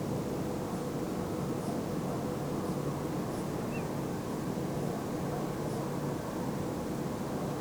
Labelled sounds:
Little Ringed Plover (Charadrius dubius)
- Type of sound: nocturnal flight call
- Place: Moeskroen, Henegouwen, Waals Gewest, Belgium
- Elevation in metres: 30
- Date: 2020-04-27 00:13